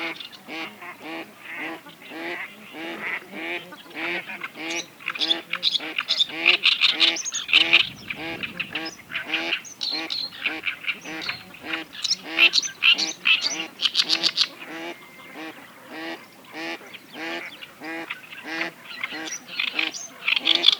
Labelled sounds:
Eastern Spot-billed Duck (Anas zonorhyncha)
- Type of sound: call